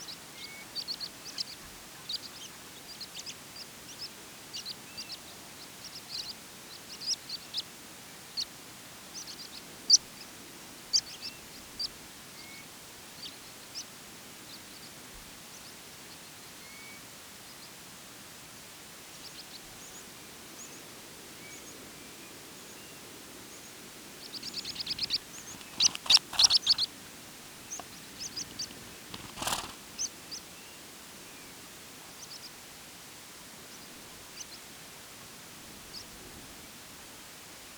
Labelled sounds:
Meadow Pipit (Anthus pratensis)